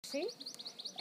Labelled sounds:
Western Rock Nuthatch (Sitta neumayer)
- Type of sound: song
- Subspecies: neumayer
- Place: Viotia, Central Greece, Thessalia Sterea Ellada, Greece
- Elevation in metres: 1100
- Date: 2017-03-23 10:30
- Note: 3 birds were singing in the Delfi archeological site